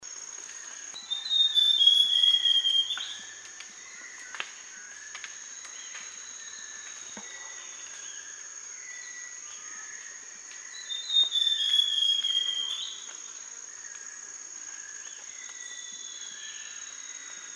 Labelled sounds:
Rothschild's Grosbeak (Cyanocompsa rothschildii)
- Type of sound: song
- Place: Cristalino Jungle Lodge, MT, Brazil
- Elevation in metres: 260
- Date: 2003-12-02 06:24